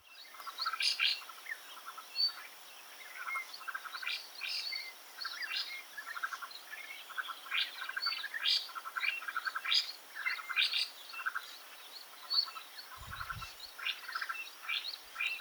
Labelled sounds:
White-browed Laughingthrush (Pterorhinus sannio)
- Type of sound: call
- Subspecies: comis
- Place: Muang Nan Highlands (Buffalo farm area), Luang Prabang, Laos
- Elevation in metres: 1700
- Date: 2022-05-01 09:20
- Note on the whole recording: Varous calls by a small group